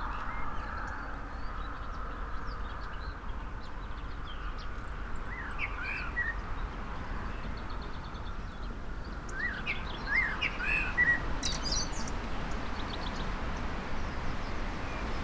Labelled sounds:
Common Blackbird (Turdus merula)